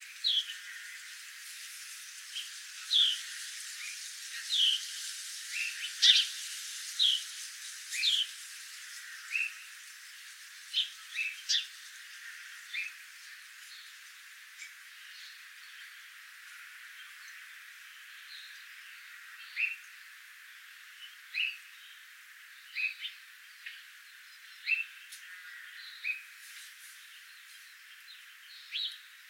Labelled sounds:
Common Chaffinch (Fringilla coelebs)
- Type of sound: call
- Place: Augsburg, Vogelmauer 13, Germany
- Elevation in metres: 480
- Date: 2015-03-20 12:30
- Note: In my backhouse - neighberhoods garden -- Fringilla coelebs = 'raincall' --- Passer domesticus = 'call?'